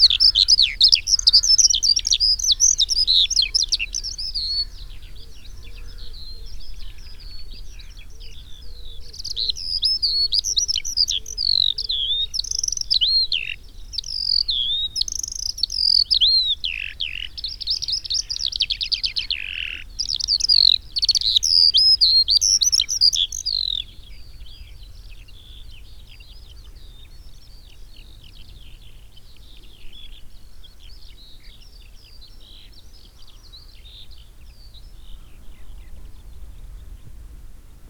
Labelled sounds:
Eurasian Skylark (Alauda arvensis)